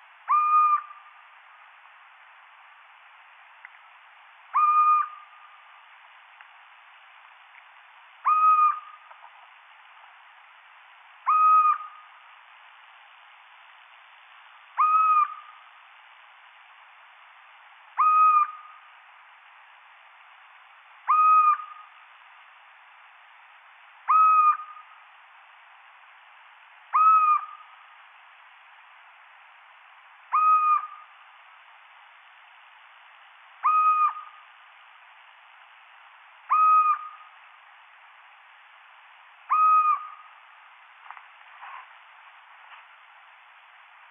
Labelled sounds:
Little Owl (Athene noctua)
- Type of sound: call